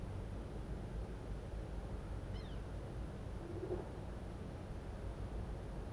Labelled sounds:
Black Tern (Chlidonias niger)
- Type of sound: nocturnal flight call
- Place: Bodegraven, Bodegraven-Reeuwijk, Zuid-Holland, Netherlands
- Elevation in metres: 0
- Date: 2023-05-16 2:19